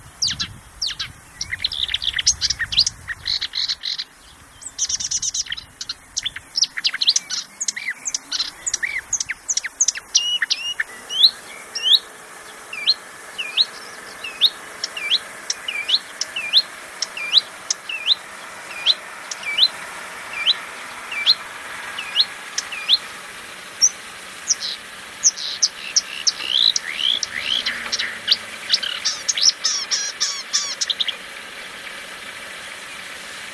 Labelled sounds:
Marsh Warbler (Acrocephalus palustris)
- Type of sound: song